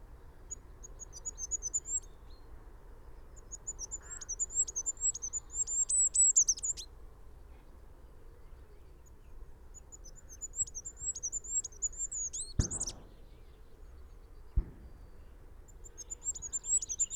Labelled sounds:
Goldcrest (Regulus regulus)
- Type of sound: song